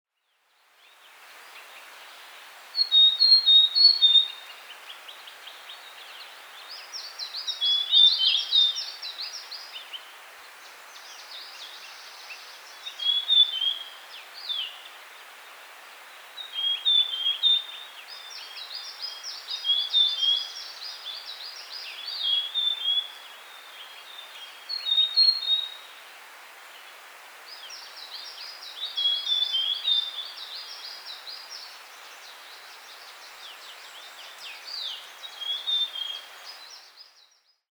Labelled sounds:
Willow Tit (Poecile montanus)
- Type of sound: song
- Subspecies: baicalensis
- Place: Ridder, Ivanovskiy Mountains, Kazakhstan
- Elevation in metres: 1300
- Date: 2013-06-29 09:00
- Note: Sino-Japanese song type. Different bird than XC146671